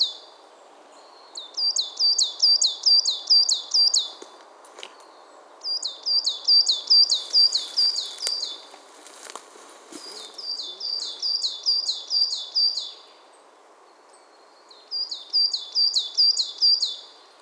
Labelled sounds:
Coal Tit (Periparus ater)